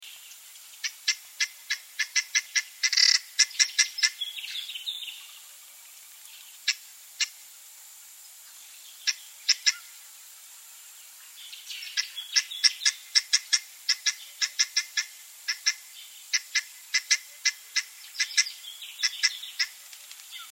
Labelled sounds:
Helmeted Guineafowl (Numida meleagris)
- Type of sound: call
- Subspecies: papillosus
- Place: Okaukuejo, Namibia
- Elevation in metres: 1100
- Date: 2009-11-16 6:25